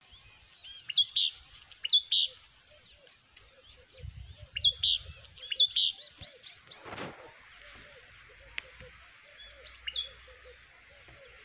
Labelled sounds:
Singing Cisticola (Cisticola cantans)
- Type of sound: song
- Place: Mandegee farm, oloitoktok, Kenya
- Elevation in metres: 1500
- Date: 2020-08-26 18:07
- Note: response to playback of a call of a red faced cisticola